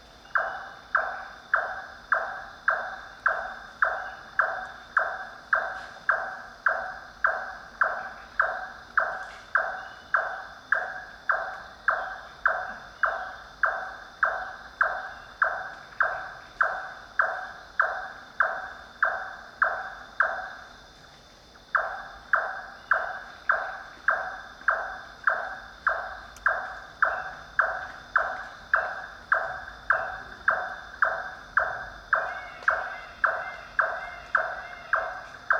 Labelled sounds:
Large-tailed Nightjar (Caprimulgus macrurus)
- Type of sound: song